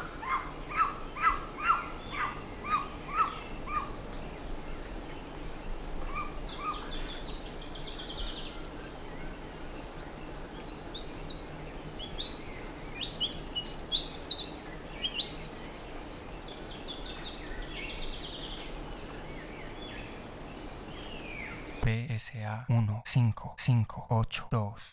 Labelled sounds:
Andean Guan (Penelope montagnii)
- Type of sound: call